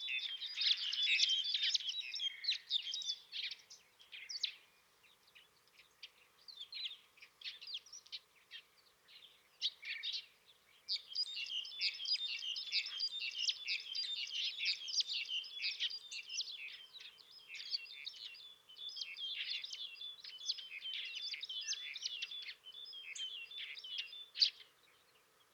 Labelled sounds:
Black-collared Starling (Gracupica nigricollis)
- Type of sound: song